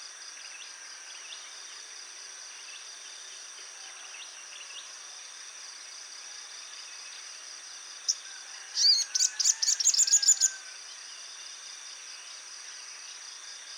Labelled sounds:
Olive-backed Sunbird (Cinnyris jugularis)
- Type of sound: song